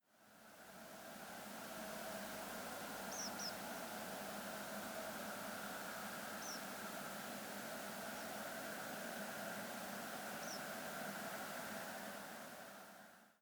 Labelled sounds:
Tree Pipit (Anthus trivialis)
- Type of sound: flight call
- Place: Tychy Hetmańska (near Tychy), Tychy, śląskie, Poland
- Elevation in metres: 260
- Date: 2019-09-23 03:46